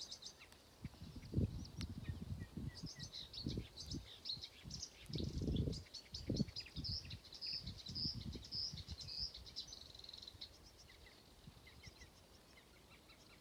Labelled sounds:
Marsh Warbler (Acrocephalus palustris)
- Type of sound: song